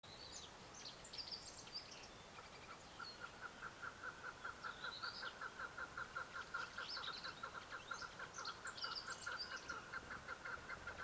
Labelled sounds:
Chukar Partridge (Alectoris chukar)
- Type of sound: song
- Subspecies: kurdestanica
- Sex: male
- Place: Lerik, Ardabil Province, Azerbaijan
- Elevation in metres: 2200
- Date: 2019-04-08 05:00